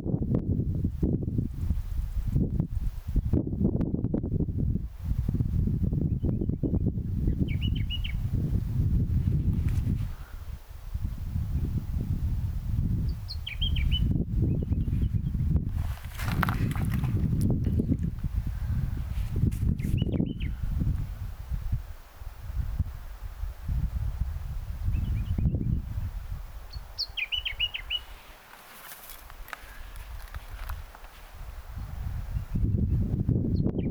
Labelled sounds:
Layard's Warbler (Curruca layardi)
- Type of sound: call